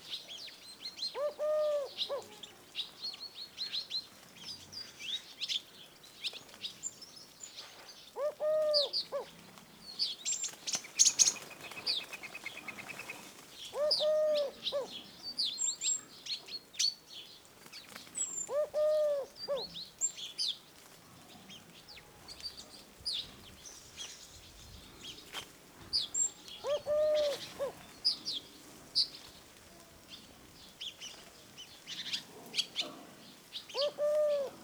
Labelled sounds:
Eurasian Collared Dove (Streptopelia decaocto)